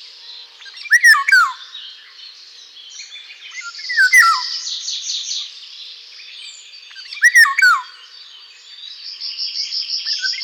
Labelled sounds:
Eurasian Golden Oriole (Oriolus oriolus)
- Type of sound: song